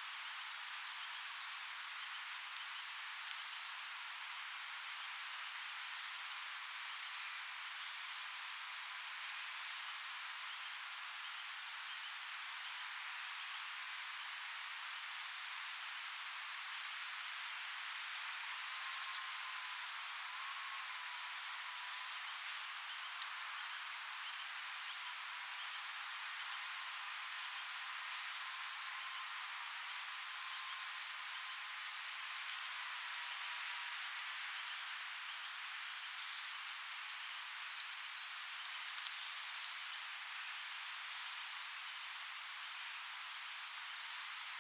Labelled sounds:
Great Tit (Parus major)
- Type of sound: song